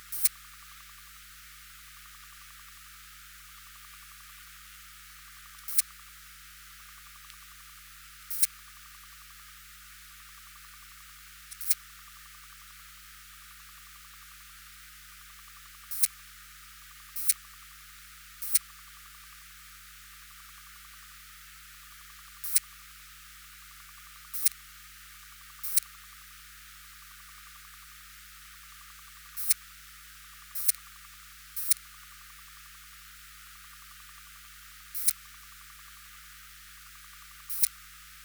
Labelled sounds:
Elegant Bright Bush-cricket (Poecilimon elegans)
- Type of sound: calling song
- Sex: male
- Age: adult
- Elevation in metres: 1000
- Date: 2006-06-24 12:00
- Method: studio recording
- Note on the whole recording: original filename: POEL0602.wav